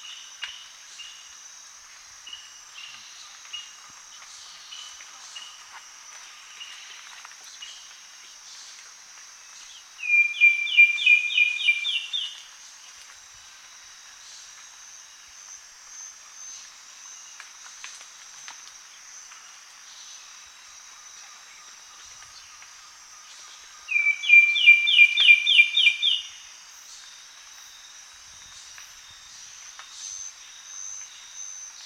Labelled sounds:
Sooty Antbird (Percnostola fortis)
- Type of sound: song